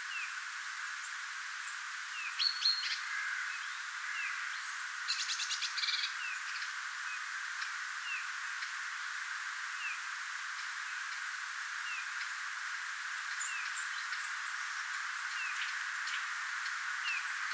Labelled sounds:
Great Tit (Parus major)
- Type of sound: call